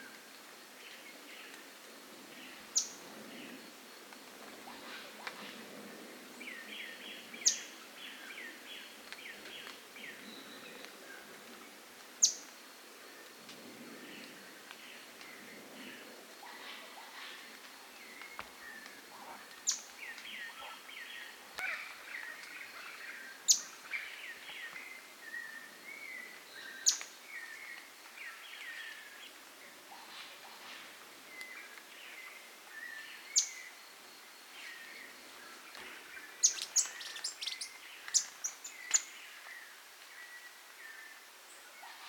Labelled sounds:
Unadorned Flycatcher (Myiophobus inornatus)
- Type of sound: call, song, subsong
- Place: Miguelito Pipeline Rd., Cochabamba dept., Bolivia
- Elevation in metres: 1700
- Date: 2022-08-19 09:45